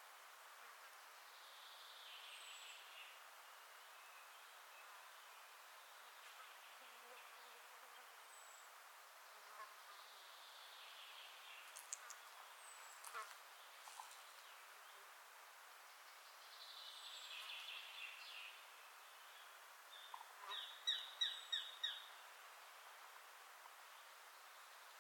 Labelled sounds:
Eurasian Sparrowhawk (Accipiter nisus)
- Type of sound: alarm call